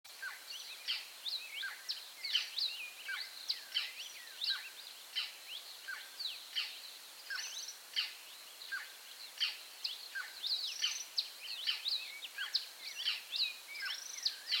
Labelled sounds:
Scarlet-throated Tanager (Compsothraupis loricata)
- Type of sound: song
- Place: Maracás, Bahia, Brazil
- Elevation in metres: 1000
- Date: 2013-12-05 05:00